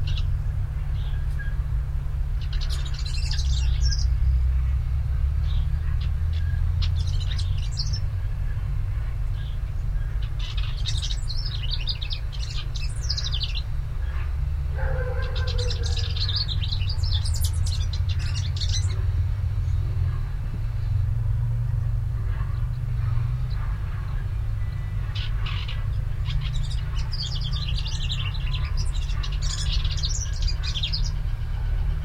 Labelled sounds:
House Wren (Troglodytes aedon)
- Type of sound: song